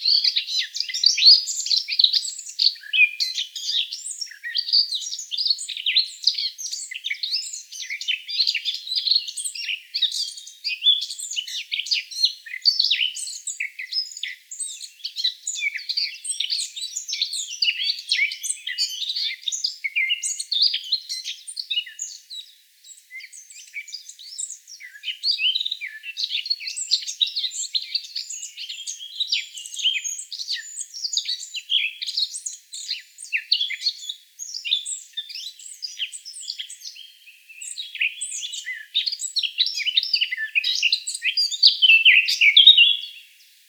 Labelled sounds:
Eurasian Blackcap (Sylvia atricapilla)